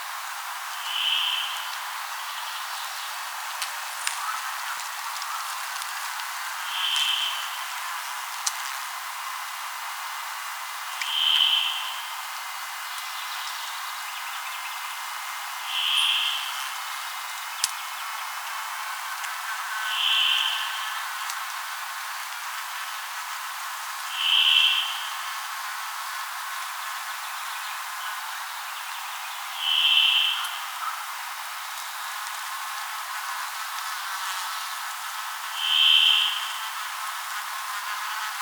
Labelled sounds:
Brambling (Fringilla montifringilla)
- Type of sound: call
- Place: Baikal Ringing Station, Tankhoy, Irkutsk, Russian Federation
- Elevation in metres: 440
- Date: 2018-06-09 11:04